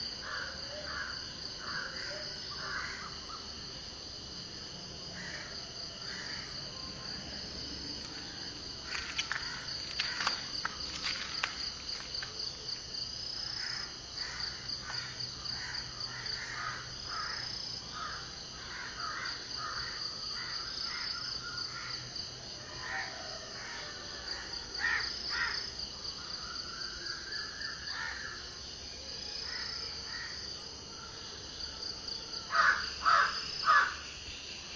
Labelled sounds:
Brown Hawk-Owl (Ninox scutulata)
- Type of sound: call